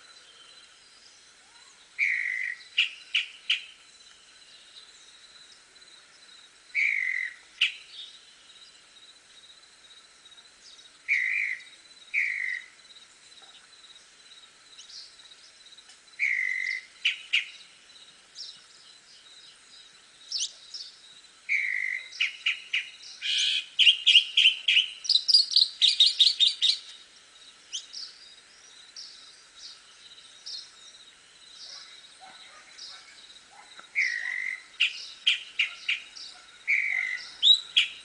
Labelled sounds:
Chalk-browed Mockingbird (Mimus saturninus)
- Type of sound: song